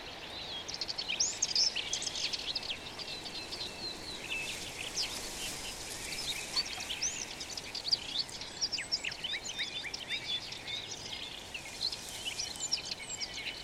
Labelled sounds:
Eastern Subalpine Warbler (Curruca cantillans)
- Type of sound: song